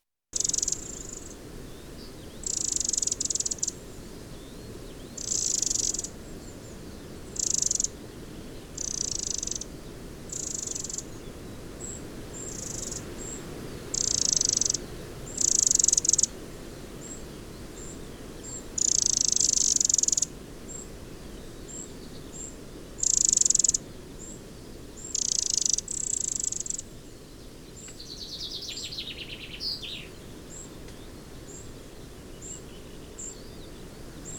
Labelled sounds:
Eurasian Wren (Troglodytes troglodytes)
- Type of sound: call
- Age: juvenile
- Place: Ryedale District (near West Heslerton), North Yorkshire, England, United Kingdom
- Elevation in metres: 160
- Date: 2018-06-18 06:33